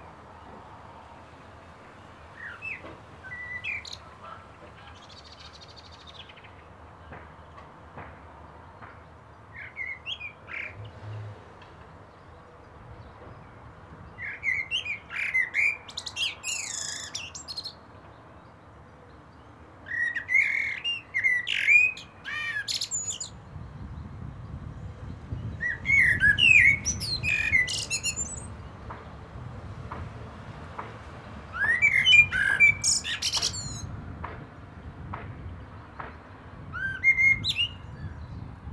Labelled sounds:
Common Blackbird (Turdus merula)
- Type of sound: song